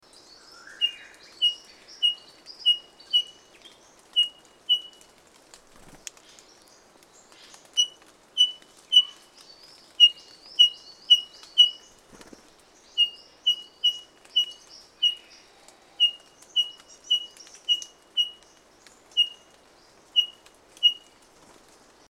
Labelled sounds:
Eastern Yellow Robin (Eopsaltria australis)
- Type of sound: call
- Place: Bar Mountain, Border Ranges NP NSW Australia, Australia
- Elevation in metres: 1100
- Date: 2022-10-03 07:30
- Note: unattended, in 1100m asl Antarctic Beech temperate rainforest, microphones placed either side of tree trunk 1m above ground, Rufous scrub-bird calling nearby